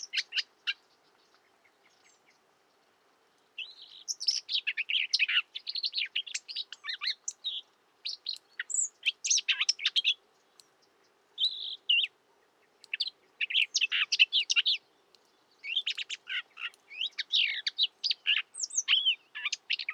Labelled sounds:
Common Whitethroat (Curruca communis)